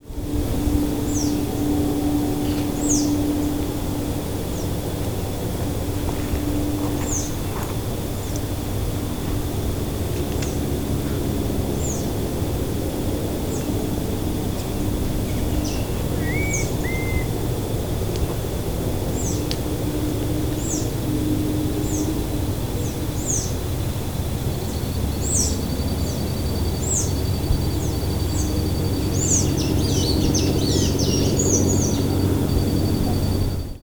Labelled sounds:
Sayaca Tanager (Thraupis sayaca)
- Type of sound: call, song
- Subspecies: sayaca
- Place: ESEC de Itirapina, Itirapina, São Paulo, Brazil
- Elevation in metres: 750
- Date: 2019-07-24 08:45